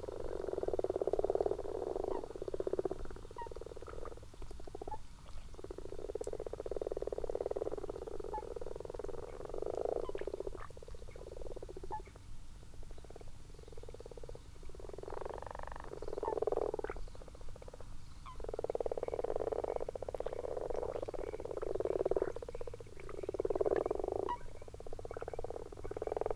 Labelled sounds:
Common Frog (Rana temporaria)
- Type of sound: advertisement call